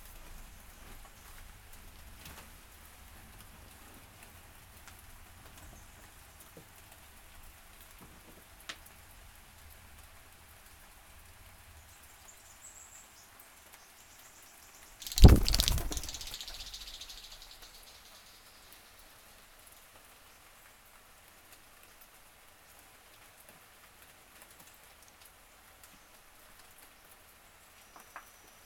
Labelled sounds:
Ameline Swiftlet (Aerodramus amelis)
- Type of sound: masl approx echo location